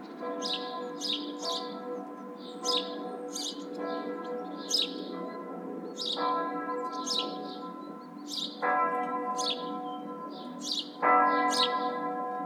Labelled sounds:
House Sparrow (Passer domesticus)
- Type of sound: call